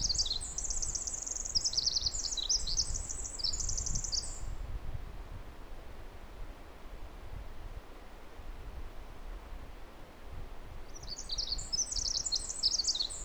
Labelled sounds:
Pacific Wren (Troglodytes pacificus)
- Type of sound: song